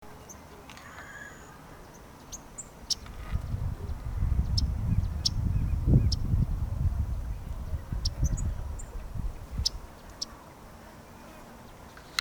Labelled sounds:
Myrtle Warbler (Setophaga coronata)
- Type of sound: call
- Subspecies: myrtle
- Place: Laguna Villa Royal, Caserío La Paz, Honduras
- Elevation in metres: 1000
- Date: 2017-11-21 09:30